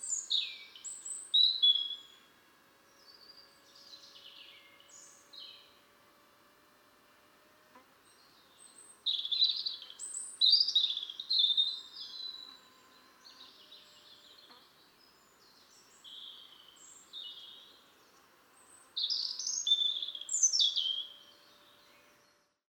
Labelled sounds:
European Robin (Erithacus rubecula)
- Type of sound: song